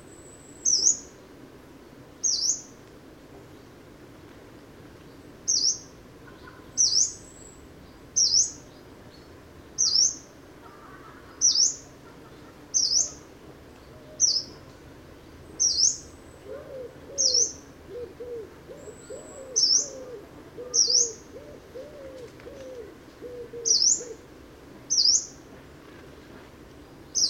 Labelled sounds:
Yellow-browed Warbler (Phylloscopus inornatus)
- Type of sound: call